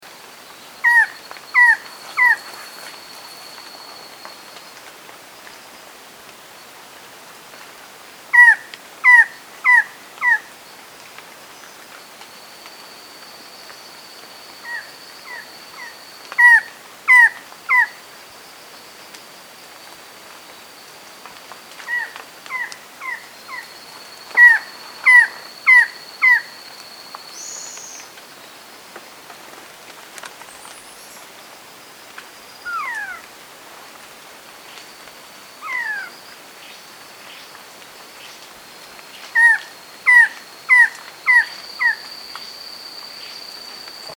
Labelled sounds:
Uniform Antshrike (Thamnophilus unicolor)
- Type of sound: song
- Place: Buenaventura NR, El Oro, Ecuador
- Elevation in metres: 500
- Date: 2018-03-24